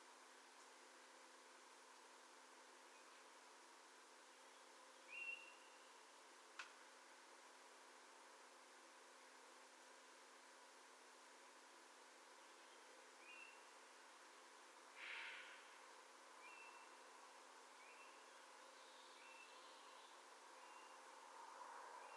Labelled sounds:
Eurasian Stone-curlew (Burhinus oedicnemus)
- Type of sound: nocturnal flight call